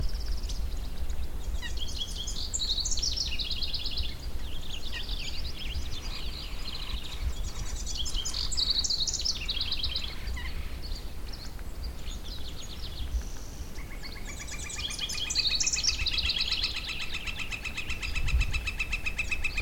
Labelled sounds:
House Wren (Troglodytes aedon)
- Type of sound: song
- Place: Willow Creek, Lassen County, California, United States
- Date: 2010-06-01 06:31